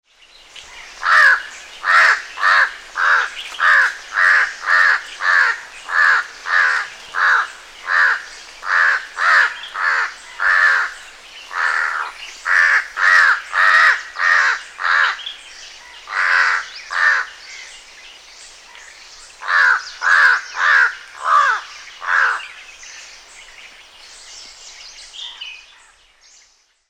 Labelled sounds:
Indian Jungle Crow (Corvus culminatus)
- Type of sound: song
- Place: Nagarhole, India
- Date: 2008-12-10